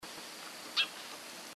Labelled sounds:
Unicolored Blackbird (Agelasticus cyanopus)
- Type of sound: call
- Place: Rio Pixaim, Poconé, Mato Grosso, Brazil
- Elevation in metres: 110
- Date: 2007-07-11 11:26
- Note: DCB 581-9a